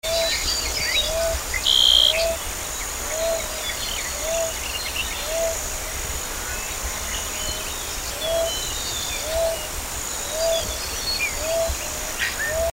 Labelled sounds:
Common Ground Dove (Columbina passerina)
- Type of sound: call
- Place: United States Kissimmee Prairie Preserve, Okeechobee, Florida, United States
- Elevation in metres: 20
- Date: 2013-04-13 09:30